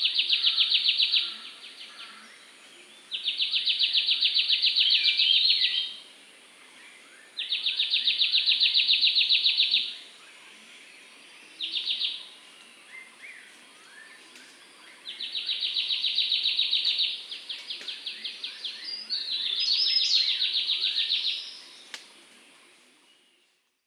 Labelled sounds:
Black-eared Shrike-babbler (Pteruthius melanotis)
- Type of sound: song